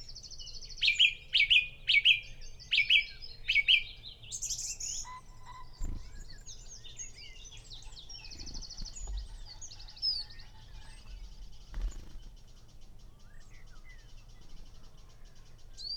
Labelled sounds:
Song Thrush (Turdus philomelos)
- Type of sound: song